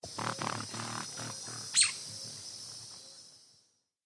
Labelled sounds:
White-bearded Manakin (Manacus manacus)
- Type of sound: flight call
- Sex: male
- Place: Reserva Ecológica de Guapi Açu (REGUA), RJ, Brazil
- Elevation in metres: 30
- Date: 2015-10-30 10:20